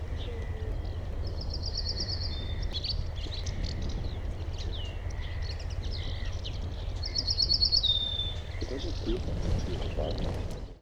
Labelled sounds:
Ortolan Bunting (Emberiza hortulana)
- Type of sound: song
- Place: Ölands södra udde, Mörbylånga Municipality, Kalmar län, Sweden
- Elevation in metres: 0
- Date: 2020-05-10 07:00